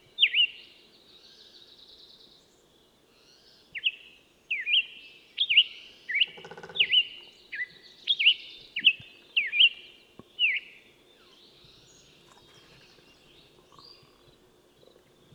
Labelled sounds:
Hepatic Tanager (Piranga hepatica)
- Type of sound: song